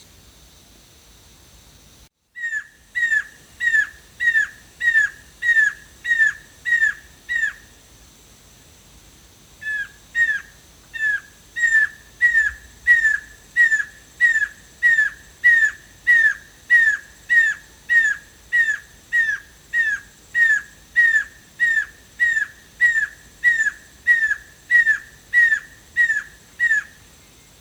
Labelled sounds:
Black-throated Wren-Babbler (Turdinus atrigularis)
- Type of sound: song